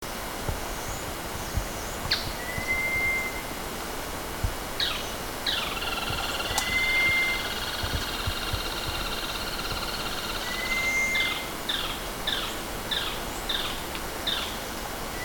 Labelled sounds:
Ash-colored Tapaculo (Myornis senilis)
- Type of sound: song
- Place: Rio Blanco, Manizales, Caldas, Colombia
- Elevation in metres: 2300
- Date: 2010-01-27 10:00